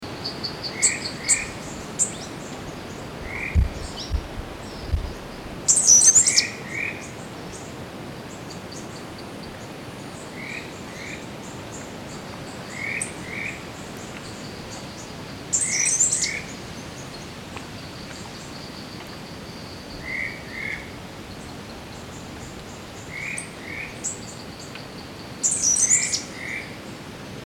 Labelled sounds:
Sooty Grassquit (Asemospiza fuliginosa)
- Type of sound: call, song
- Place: Serra de Baturité, Ceará, Brazil
- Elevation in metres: 690
- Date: 2007-01-19 07:25